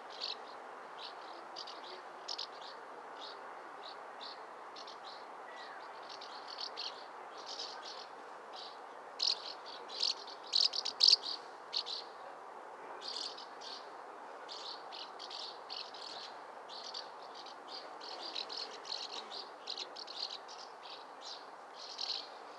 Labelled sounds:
Common House Martin (Delichon urbicum)
- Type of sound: flight call